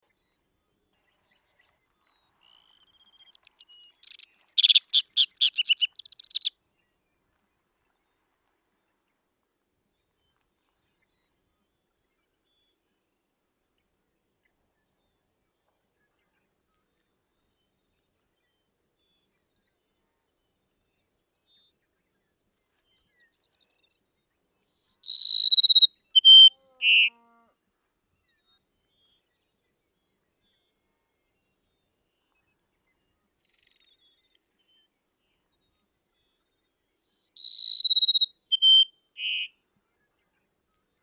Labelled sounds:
Cassin's Sparrow (Peucaea cassinii)
- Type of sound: song
- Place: Las Animas CR 223 south of US-160, Las Animas Co., Colorado, United States
- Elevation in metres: 1600
- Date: 2014-05-23 06:30